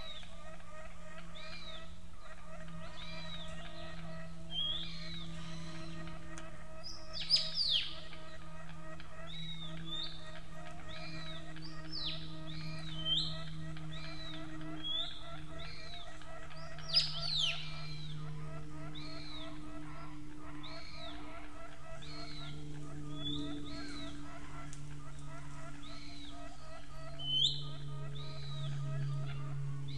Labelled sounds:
Rufous Whistler (Pachycephala rufiventris)